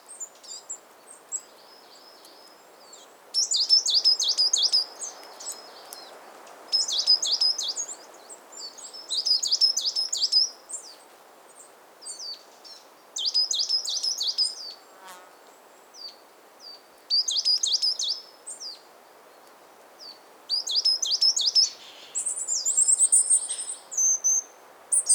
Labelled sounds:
Coal Tit (Periparus ater)